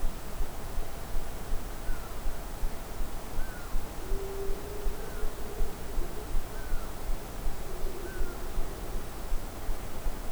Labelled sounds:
Great Spotted Cuckoo (Clamator glandarius)
- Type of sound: call, nocturnal flight call
- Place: Villablino, León, Castilla y León, Spain
- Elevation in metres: 1000
- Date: 2023-02-17 01:58
- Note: Nocmig. A bird that vocalised twice, probably perched